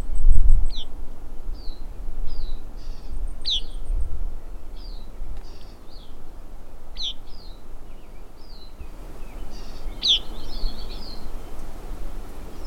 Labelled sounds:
Bicknell's Thrush (Catharus bicknelli)
- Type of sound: call